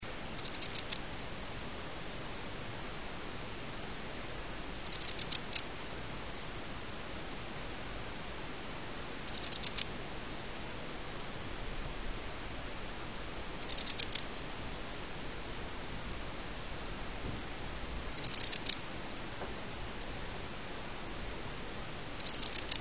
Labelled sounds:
Paros Bright Bush-cricket (Poecilimon paros)
- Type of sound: song
- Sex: male
- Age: adult
- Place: Naxos, Southern Aegean, Decentralized Administration of the Aegean, Greece
- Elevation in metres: 80
- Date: 2019-06-23 19:00